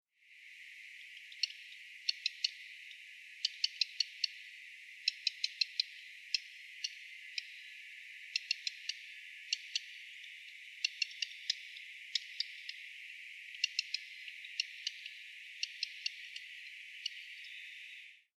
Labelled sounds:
Black Redstart (Phoenicurus ochruros)
- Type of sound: call
- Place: Voorhaven Zeebrugge, West-Vlaanderen, Belgium
- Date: 2007-11-02 11:10